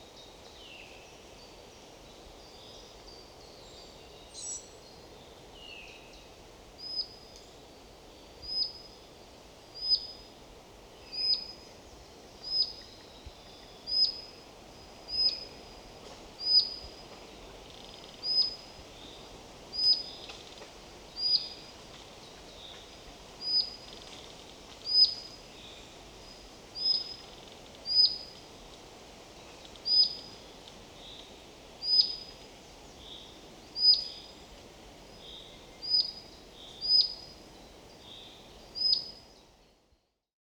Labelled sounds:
Collared Flycatcher (Ficedula albicollis)
- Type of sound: call